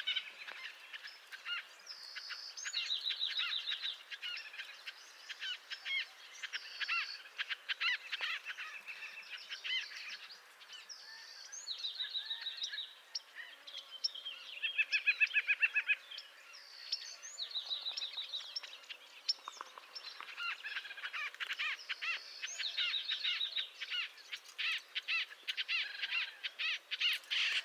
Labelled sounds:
White-breasted Nuthatch (Sitta carolinensis)